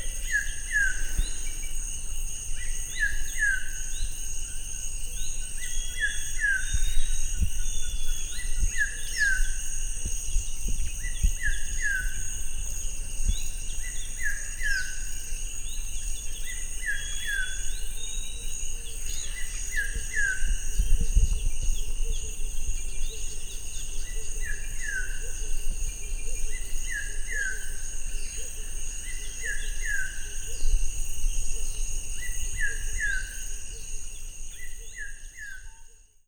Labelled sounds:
Olive Long-tailed Cuckoo (Cercococcyx olivinus)
- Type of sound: song